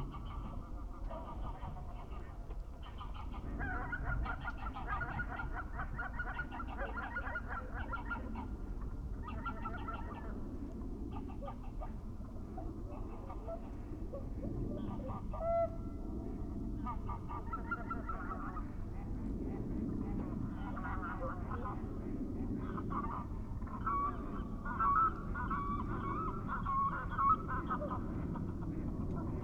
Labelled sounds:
Taiga Bean Goose (Anser fabalis)